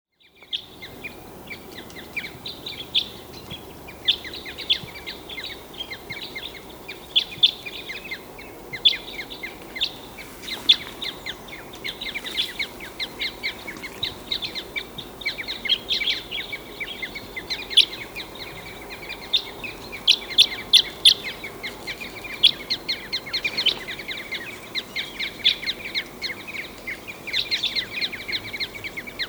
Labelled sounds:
Red Crossbill (Loxia curvirostra)
- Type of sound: call, flight call
- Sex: female, male
- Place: Stange, Hedmark, Norway
- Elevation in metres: 150
- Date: 2019-09-16 16:16